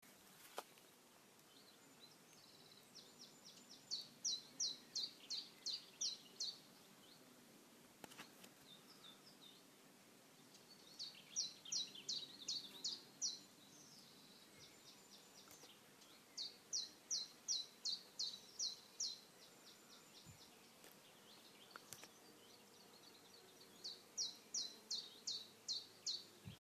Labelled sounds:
Common Chiffchaff (Phylloscopus collybita)
- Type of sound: song
- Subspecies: unclear
- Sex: male
- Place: Snaim Stram Upper Hermon, Israel
- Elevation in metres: 1400
- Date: 2013-05-01 11:30
- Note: This recording is of a Chiffchaf, one of 12 very territorial birds seen in Snaim stream in the Uppr Hermon mountain (near Man pool) these out of range birds are very territorial found on 29.4.13 by Noam Weiss and Yoav Perlman and were supposed to be Phylloscopus sindianus (Sp. that breeds in Turkey) it is now quite cleer that thise are not Mountain Chiffchafs but still Sub Sp. is not clear